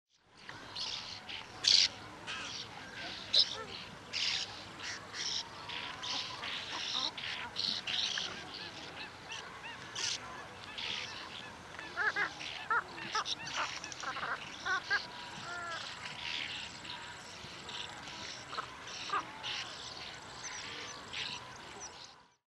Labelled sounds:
Brown-throated Martin (Riparia paludicola)
- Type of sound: call
- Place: Lake Awassa, Ethiopia
- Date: 2015-12-16 18:00